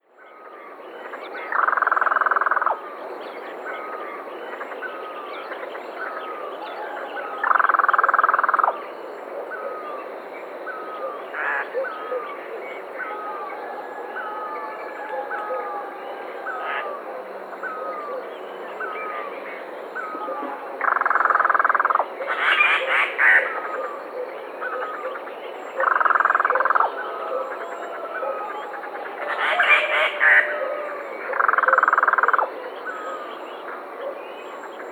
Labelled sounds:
Grey Treepie (Dendrocitta formosae)
- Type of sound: call
- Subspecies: himalayana
- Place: Back to Nature Eco Resort - Pokhara, Kaski, Gandaki Province, Nepal
- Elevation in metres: 1030
- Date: 2023-11-01 06:40